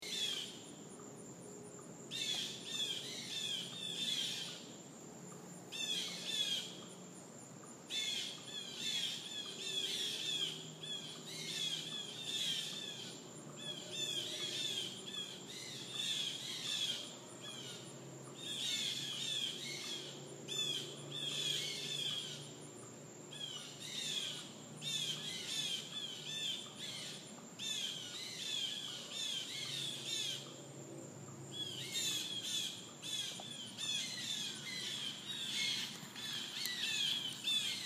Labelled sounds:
Blue Jay (Cyanocitta cristata)
- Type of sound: alarm call, call
- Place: Springfield (near West Springfield), Fairfax County, Virginia, United States
- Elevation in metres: 90
- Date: 2015-09-08 18:30
- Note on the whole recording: At least 4 birds and likely more aggressively alarming at what turned out to be a Cooper's Hawk lurking near the forest floor